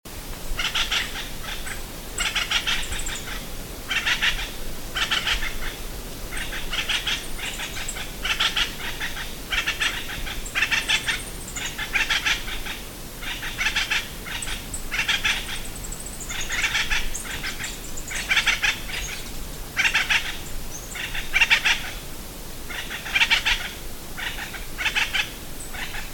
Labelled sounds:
Acorn Woodpecker (Melanerpes formicivorus)
- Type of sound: song
- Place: PNN Alto Guanentá, Reserva Cachalú, Colombia
- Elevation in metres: 2000
- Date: 2000-01-15